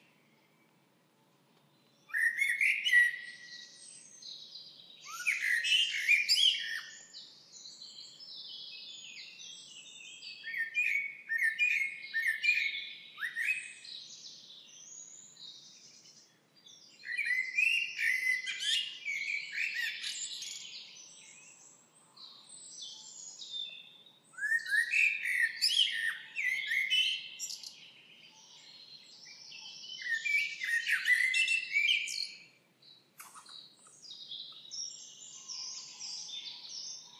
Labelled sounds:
Common Blackbird (Turdus merula)
- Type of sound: song
- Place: Oder-Spree (near Storkow (Mark)), Brandenburg, Germany
- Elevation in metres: 40
- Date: 2022-06-15 04:57